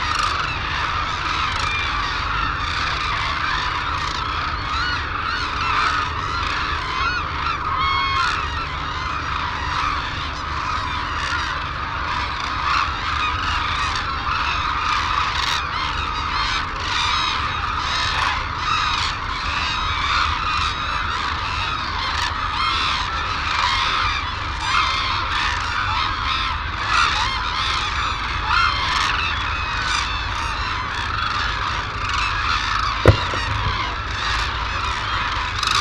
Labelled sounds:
Hooded Crane (Grus monacha)